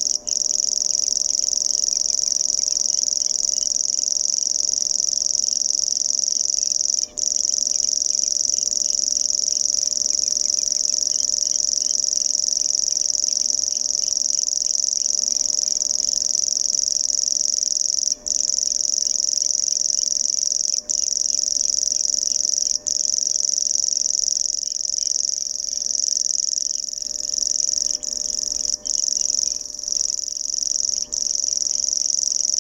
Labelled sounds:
Common Grasshopper Warbler (Locustella naevia)
- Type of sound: song